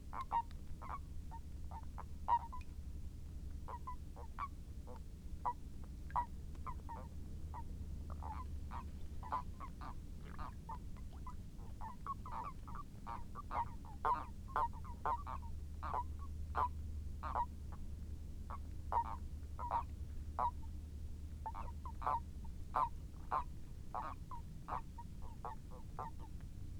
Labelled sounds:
Common Toad (Bufo bufo)
- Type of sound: advertisement call